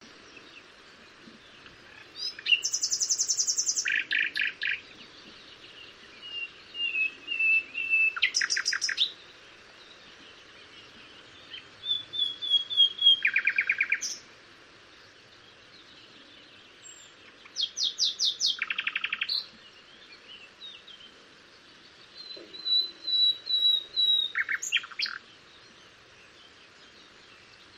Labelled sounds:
Common Nightingale (Luscinia megarhynchos)
- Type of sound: song
- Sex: male
- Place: Creys-Mépieu, Isère, Auvergne-Rhône-Alpes, France
- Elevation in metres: 220
- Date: 2018-06-09 07:30